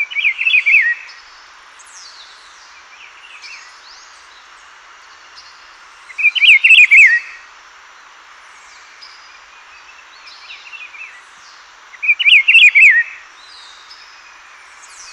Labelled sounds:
Rufous-browed Peppershrike (Cyclarhis gujanensis)
- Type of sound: song